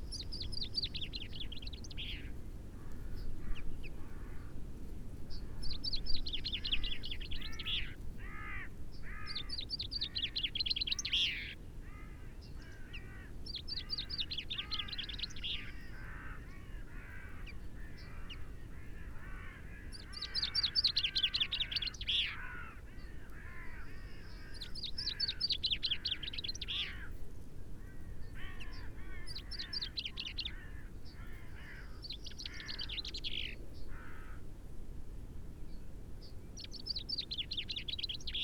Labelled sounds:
Common Chaffinch (Fringilla coelebs)